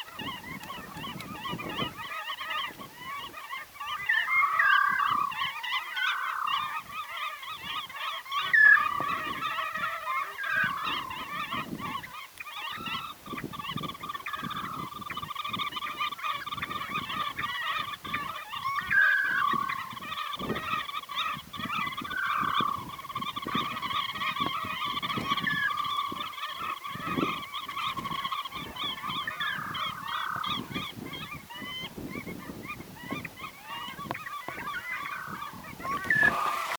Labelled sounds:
Hooded Grebe (Podiceps gallardoi)